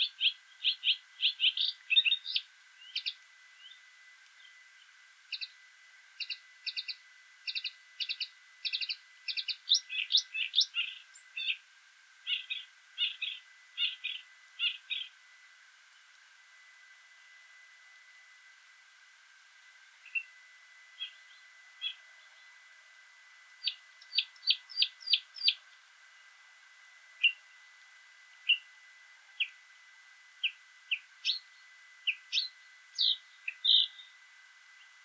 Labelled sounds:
Marsh Warbler (Acrocephalus palustris)
- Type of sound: song